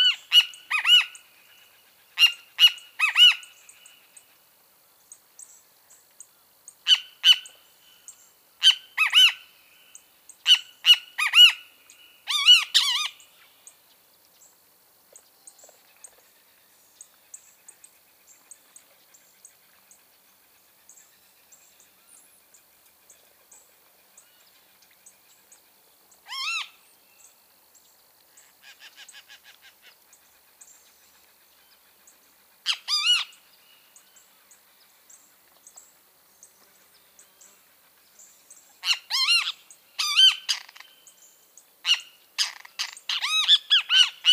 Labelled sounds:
Great Kiskadee (Pitangus sulphuratus)
- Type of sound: call